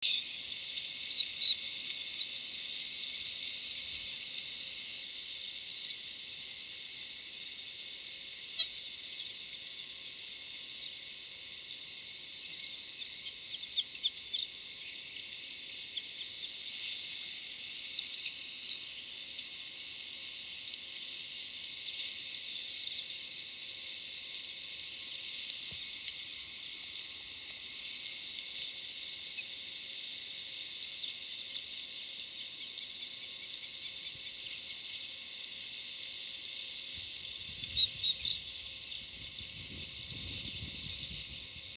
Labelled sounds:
White-cheeked Pintail (Anas bahamensis)
- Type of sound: call
- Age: adult
- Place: Bertioga, São Paulo, Brazil
- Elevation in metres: 10
- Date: 2021-11-07 08:00